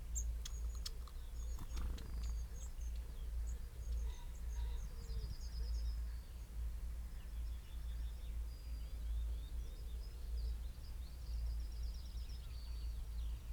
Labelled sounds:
Long-tailed Tit (Aegithalos caudatus)